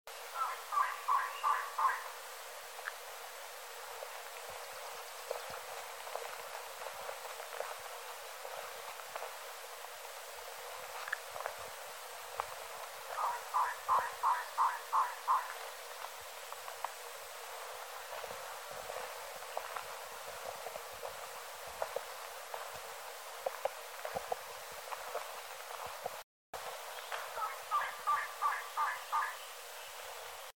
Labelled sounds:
Elegant Trogon (Trogon elegans)
- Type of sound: song
- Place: Cueva del Serpiente, Sierra Madre Occidental, Chihuahua, Mexico
- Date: 2006-07-17 11:00